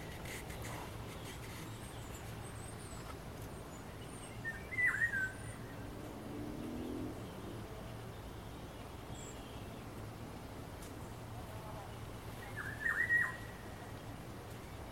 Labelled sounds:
Eurasian Golden Oriole (Oriolus oriolus)
- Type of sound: song